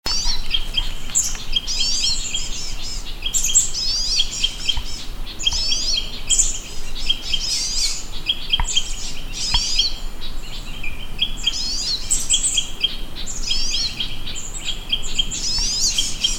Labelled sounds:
Red Crossbill (Loxia curvirostra)
- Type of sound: call
- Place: Rocky Point Bird Observatory, Metchosin, Vancouver Island, BC, Canada
- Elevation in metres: 20
- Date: 2012-08-24 12:12
- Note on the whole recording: birds aggregated in Douglas-fir canopy. Likely Type 4 but may be Type 3. Recorded on a Marantz PMD661 recorder using a Sennheiser ME66 microphone